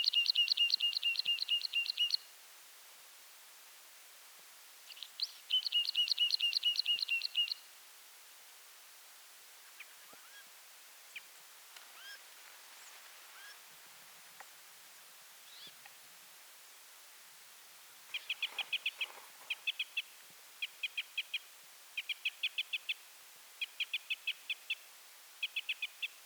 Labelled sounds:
Red Crossbill (Loxia curvirostra)